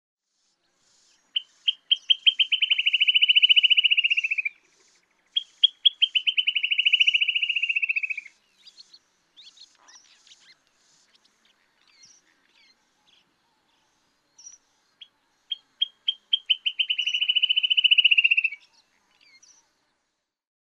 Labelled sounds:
Banded Parisoma (Curruca boehmi)
- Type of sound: song
- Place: South of Yabello, Ethiopia
- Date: 2015-12-15 12:00